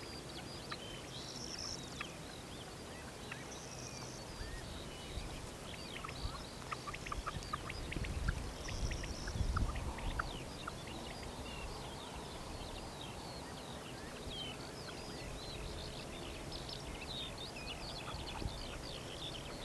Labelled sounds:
Red-legged Partridge (Alectoris rufa)
- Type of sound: call